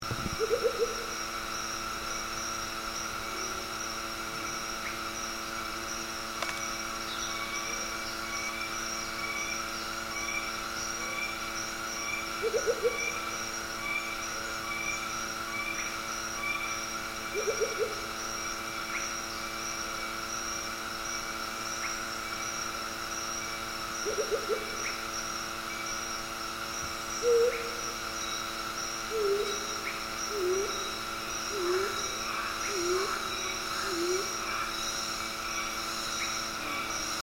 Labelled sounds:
Black-faced Coucal (Centropus melanops)
- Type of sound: song
- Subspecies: melanops
- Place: Mindanao; Zamboanga, Pasonanca Watershed Reserve, Cabonegro, Philippines
- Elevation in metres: 650
- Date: 2009-12-09
- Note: Previously published on AVoCet as AV10885. Certainty: 100%. ID determined by: not specifically indicated; recordist normally sees birds recorded and indicates if any question. GPS: estimate from Google Earth